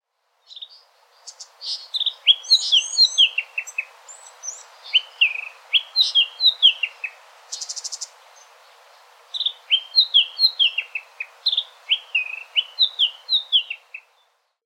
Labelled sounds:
Chestnut-vented Warbler (Curruca subcoerulea)
- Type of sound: song
- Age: adult
- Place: City of Matlosana (near Klerksdorp), Southern DC, North West, South Africa
- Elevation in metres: 1300
- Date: 2021-11-01 15:00
- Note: The bird is mimicking Orange River White-eye and Greater Honeyguide. In small patch of thick thorn trees in suburbia